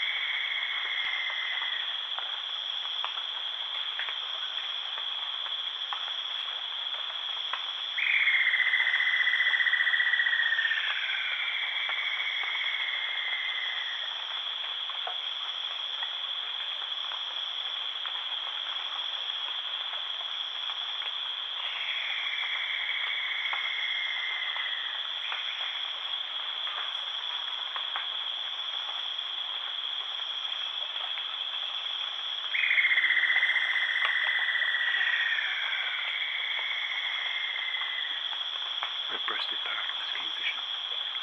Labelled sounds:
Red-breasted Paradise Kingfisher (Tanysiptera nympha)
- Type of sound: song